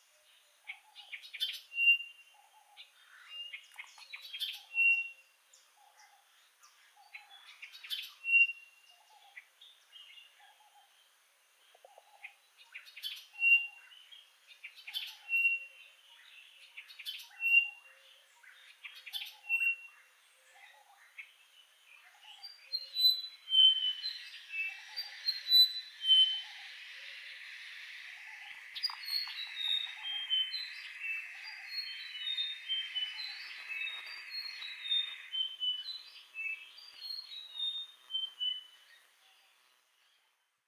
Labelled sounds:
Brown-throated Wattle-eye (Platysteira cyanea)
- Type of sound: song